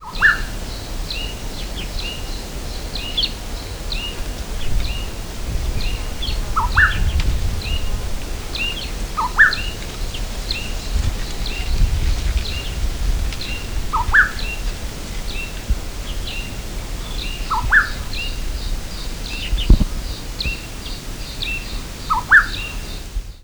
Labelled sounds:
Rusty-cheeked Scimitar Babbler (Erythrogenys erythrogenys)
- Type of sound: call
- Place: Doi Ang Khang, Chiang Mai, Thailand
- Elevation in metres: 1600
- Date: 1991-03-27
- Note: Not 100% sure: unlabeled track on my cassette tape. Call has the soft, mellow quality of a scimitar-babbler, and this species is quite common here. Please correct me if I'm wrong